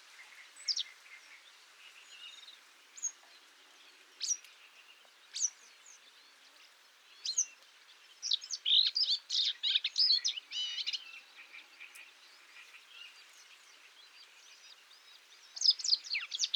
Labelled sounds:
Paddyfield Warbler (Acrocephalus agricola)
- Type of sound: song